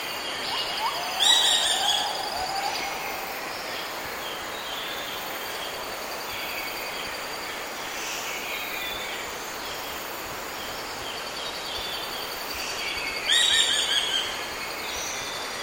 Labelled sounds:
Crimson-winged Woodpecker (Picus puniceus)
- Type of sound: call
- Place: Paya Maga, Sarawak, Borneo, Malaysia
- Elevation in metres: 1200
- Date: 2014-11-02 08:30